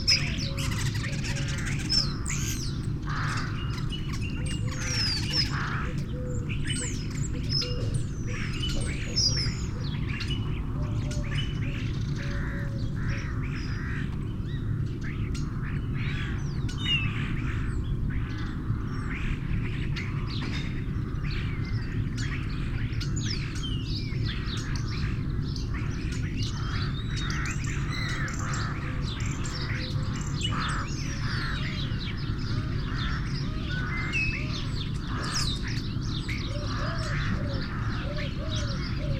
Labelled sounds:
Common Starling (Sturnus vulgaris)